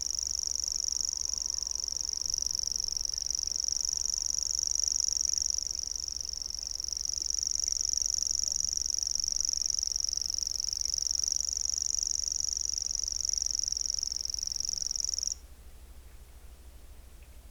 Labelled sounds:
Common Grasshopper Warbler (Locustella naevia)
- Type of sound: song